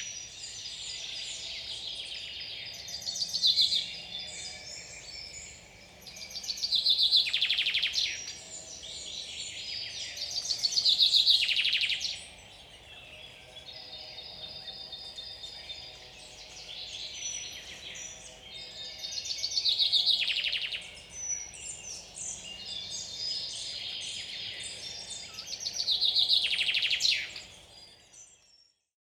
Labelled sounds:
Common Chaffinch (Fringilla coelebs)
- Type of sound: song